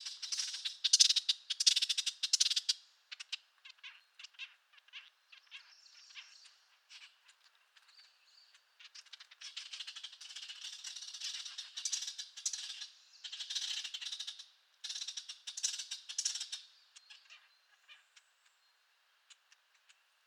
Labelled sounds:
Grey-barred Wren (Campylorhynchus megalopterus)
- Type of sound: call
- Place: Oax, Mex, arroyo Guacamayas, Mexico
- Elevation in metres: 2700
- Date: 2021-06-22 08:30